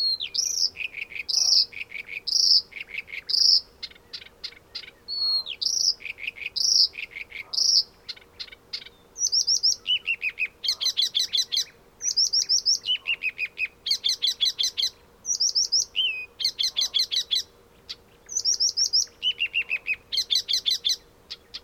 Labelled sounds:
Blyth's Reed Warbler (Acrocephalus dumetorum)
- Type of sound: song